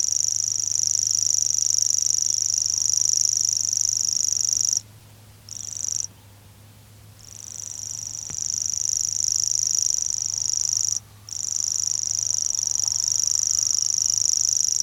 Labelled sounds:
Common Grasshopper Warbler (Locustella naevia)
- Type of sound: song